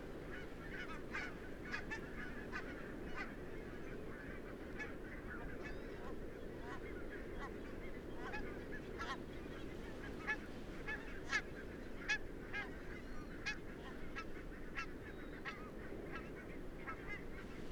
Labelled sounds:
Barnacle Goose (Branta leucopsis)